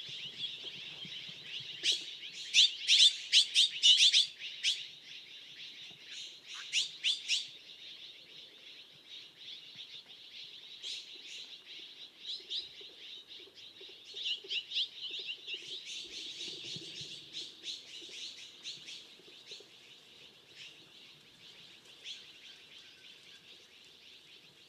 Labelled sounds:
Mexican Jay (Aphelocoma wollweberi)
- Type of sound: call